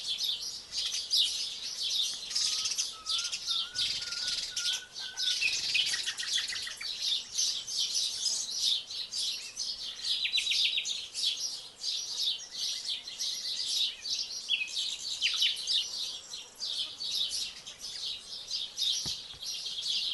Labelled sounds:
House Sparrow (Passer domesticus)